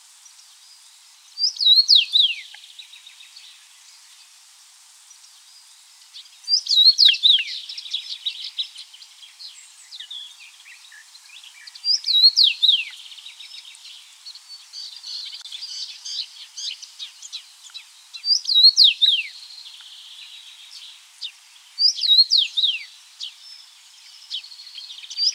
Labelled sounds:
Common Rosefinch (Carpodacus erythrinus)
- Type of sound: song